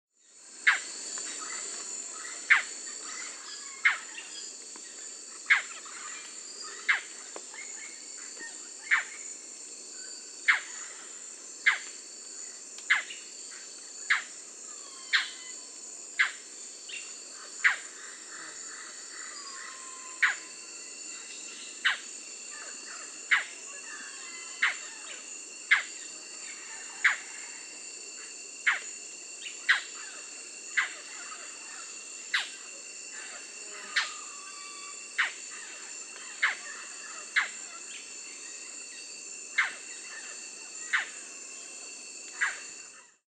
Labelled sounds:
Chestnut-crowned Foliage-gleaner (Automolus rufipileatus)
- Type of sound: call
- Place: Mozeskreek area, W Suriname, Suriname
- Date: 2014-03-12 16:00